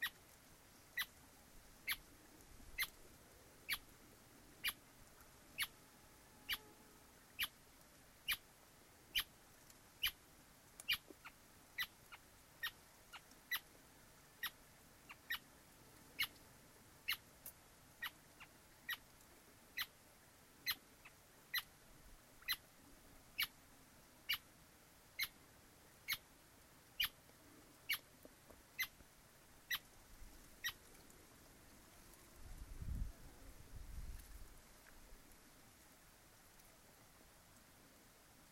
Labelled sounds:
Brasilia Tapaculo (Scytalopus novacapitalis)
- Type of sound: song